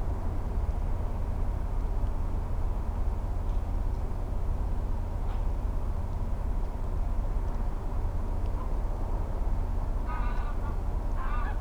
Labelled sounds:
Greylag Goose (Anser anser)
- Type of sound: nocturnal flight call